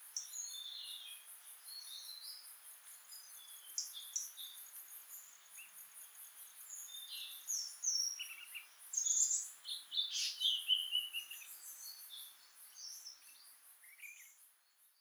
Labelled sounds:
Hainan Blue Flycatcher (Cyornis hainanus)
- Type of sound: song